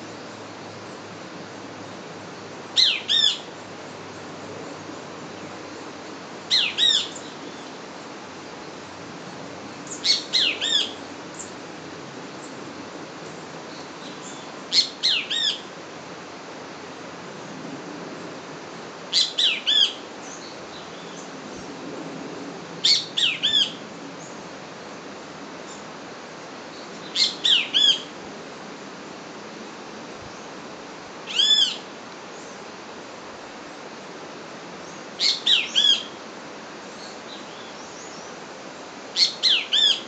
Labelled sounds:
Great Kiskadee (Pitangus sulphuratus)
- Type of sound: song